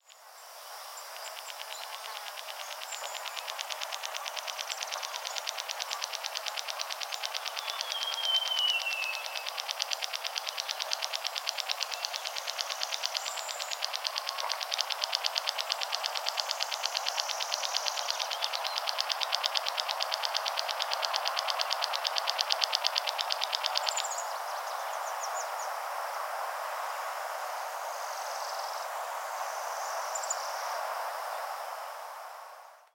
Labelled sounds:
Brown Bush Warbler (Locustella luteoventris)
- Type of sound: call, song
- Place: Mount Victoria, Myanmar
- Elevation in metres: 2500
- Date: 2013-04-14 08:30